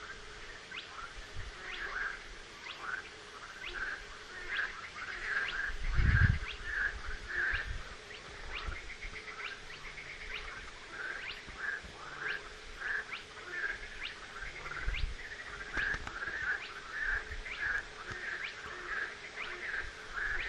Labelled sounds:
Spotted Crake (Porzana porzana)
- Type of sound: song